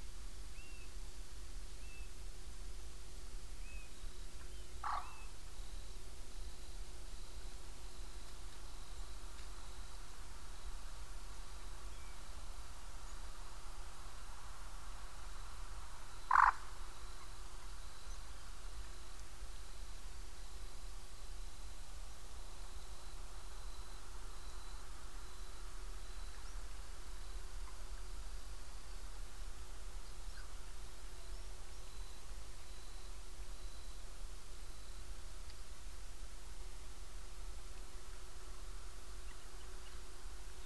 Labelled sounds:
Common Moorhen (Gallinula chloropus)
- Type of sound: call